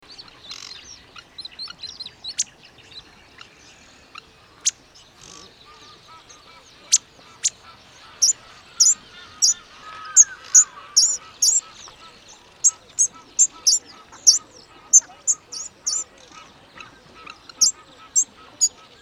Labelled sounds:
Northern Red Bishop (Euplectes franciscanus)
- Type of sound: call
- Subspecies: franciscanus
- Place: Lake Ziway, Ethiopia
- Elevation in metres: 1600
- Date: 2015-01-10 11:00
- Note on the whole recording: calls? from a pair of non-breeding plumaged birds interacting aggressively at the edge of a large marsh adjacent to the lake